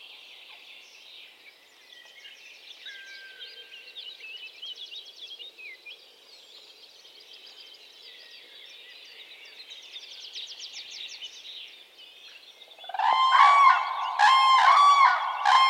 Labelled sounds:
Common Crane (Grus grus)
- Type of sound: song